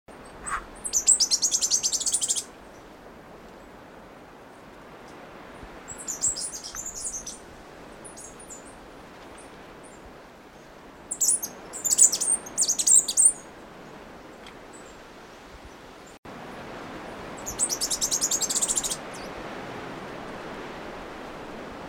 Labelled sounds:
Sooty-capped Bush Tanager (Chlorospingus pileatus)
- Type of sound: song
- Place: Cerro Colorado, Comarca Ngobe-Bugle (formerly Chiriqui province), Panama
- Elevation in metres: 1650
- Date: 2012-01-25